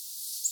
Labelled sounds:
Myrtle Warbler (Setophaga coronata)
- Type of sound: flight call
- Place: Barnegat Light, Ocean County, New Jersey, United States
- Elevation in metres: 0
- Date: 2022-02-21 09:00
- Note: Dunes